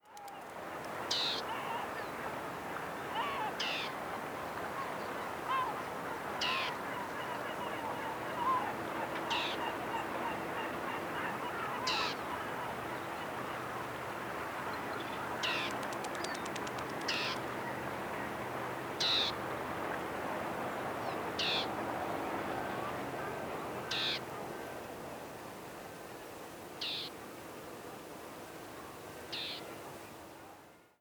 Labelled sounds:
Dartford Warbler (Curruca undata)
- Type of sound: call
- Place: Iles du Frioul, Marseille, Bouches-du-Rhône, Provence-Alpes-Côte d'Azur, France
- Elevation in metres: 10
- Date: 2015-10-31 11:30